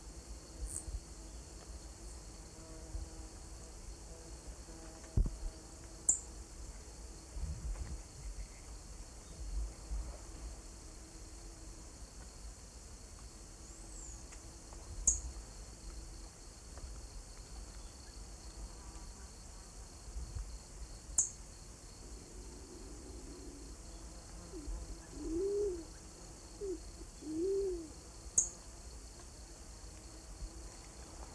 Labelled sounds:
Slate-throated Whitestart (Myioborus miniatus)
- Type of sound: call